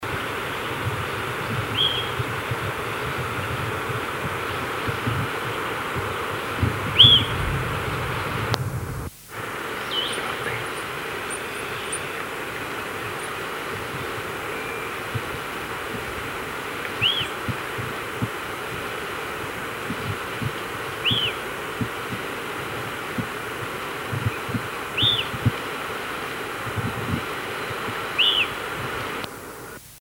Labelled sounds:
Sierran Elaenia (Elaenia pallatangae)
- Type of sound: call, calls
- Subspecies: pallatangae
- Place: Morona-Santiago: mid Gualaceo-Limón road, Ecuador
- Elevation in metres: 2200
- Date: 1997-01-29 15:00